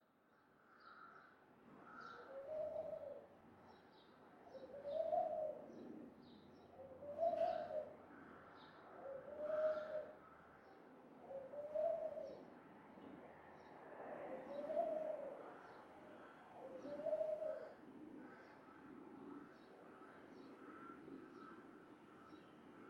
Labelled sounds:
Laughing Dove (Spilopelia senegalensis)
- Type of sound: song
- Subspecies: senegalensis
- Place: Almadies, Ngor, Dakar, Senegal
- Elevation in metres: 10
- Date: 2015-05-10 13:00